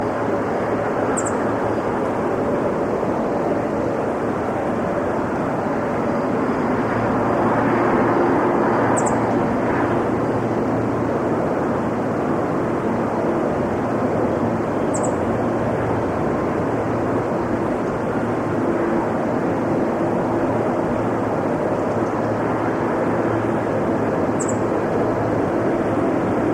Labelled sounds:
Canary Flyrobin (Devioeca papuana)
- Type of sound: song
- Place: Tembagapura, Freeport, Papua, Indonesia
- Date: 2002-04-14 07:58